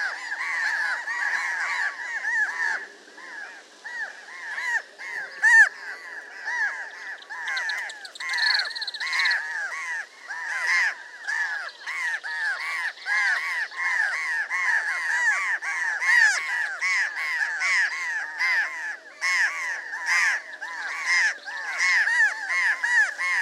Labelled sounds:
Sinaloa Crow (Corvus sinaloae)
- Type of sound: call